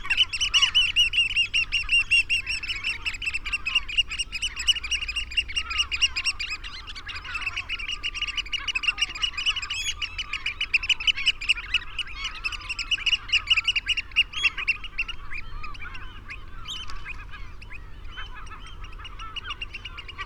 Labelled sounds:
Eurasian Oystercatcher (Haematopus ostralegus)